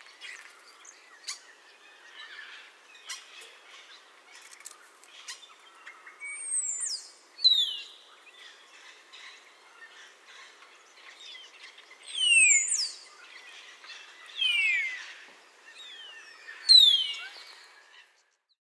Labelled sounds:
Common Starling (Sturnus vulgaris)
- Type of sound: song